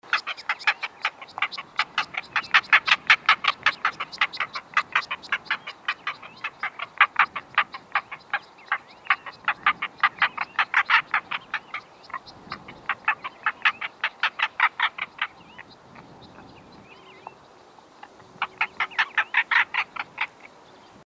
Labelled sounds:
Northern Black Korhaan (Afrotis afraoides)
- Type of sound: display flight
- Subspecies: afraoides
- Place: Kenhardt (tanks south of town), Northern Cape, South Africa
- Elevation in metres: 950
- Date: 2017-09-16